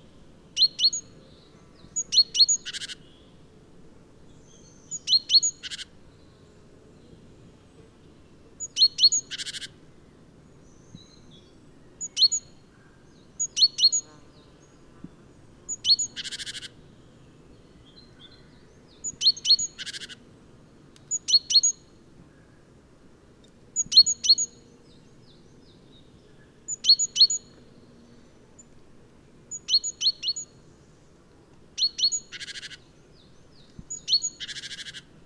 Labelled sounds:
Great Tit (Parus major)
- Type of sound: call